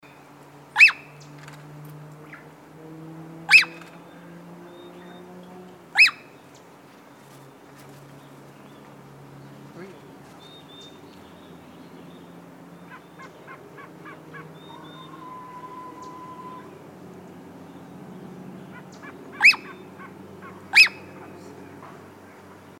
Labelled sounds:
White-throated Magpie-Jay (Calocitta formosa)
- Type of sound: call
- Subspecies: pompata
- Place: Carara NP (River trail), Puntarenas, Costa Rica
- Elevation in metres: 20
- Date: 2019-02-10